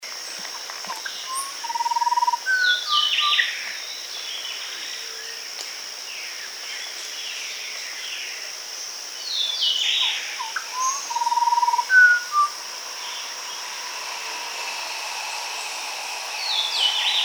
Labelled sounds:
Rufous-and-white Wren (Thryophilus rufalbus)
- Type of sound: song
- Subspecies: cumanensis
- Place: Minca, Magdalena, Colombia
- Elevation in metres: 600
- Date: 2012-04-18 06:49
- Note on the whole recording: Beside road out of Minca towards Santa Marta. Disturbed secondary growth. Not seen. What are the vocalisations in the background?